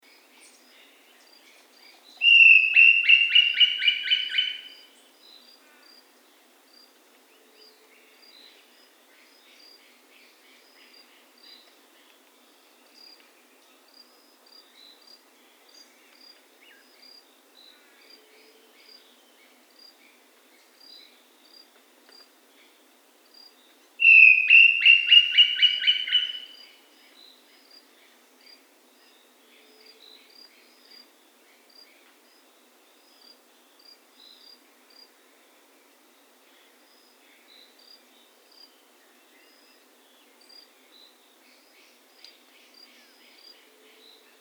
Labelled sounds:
Brown Tinamou (Crypturellus obsoletus)
- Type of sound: song
- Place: Estação Ecológica de Santa Lúcia, Santa Teresa, Espírito Santo, Brazil
- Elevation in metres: 700
- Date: 2016-08-19 09:30
- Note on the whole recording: Humid forest next to stream